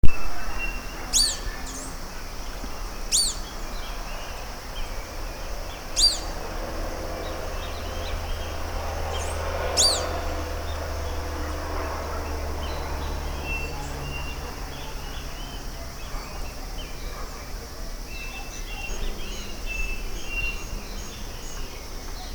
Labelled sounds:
Social Flycatcher (Myiozetetes similis)
- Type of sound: call
- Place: Campo Mourão, Paraná, Brazil
- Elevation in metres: 350